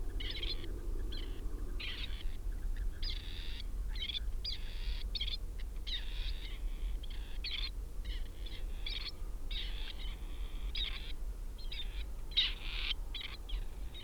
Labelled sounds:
Grey Partridge (Perdix perdix)